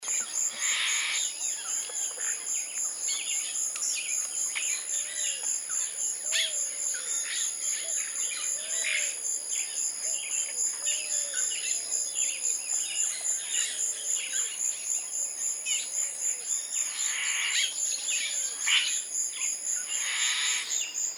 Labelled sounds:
Oriole Blackbird (Gymnomystax mexicanus)
- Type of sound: call, song
- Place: Padrecocha, Rio Nanay, Loreto, Peru
- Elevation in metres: 80
- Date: 2015-12-20 16:30